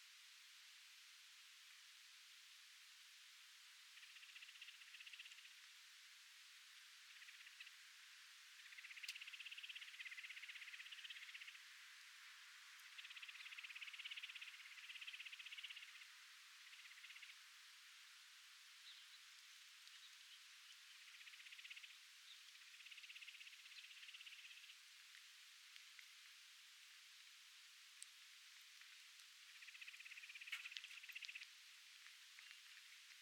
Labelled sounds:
Red-breasted Nuthatch (Sitta canadensis)
- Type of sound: call